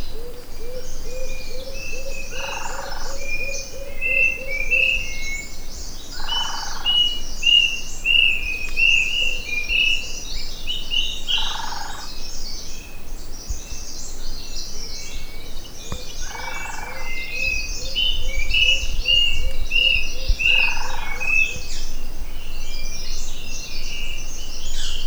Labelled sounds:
Moustached Kingfisher (Actenoides bougainvillei)